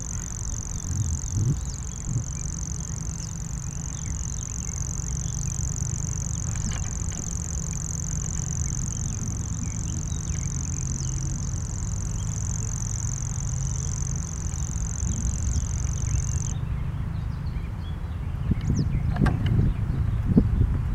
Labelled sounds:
Common Grasshopper Warbler (Locustella naevia)
- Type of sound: song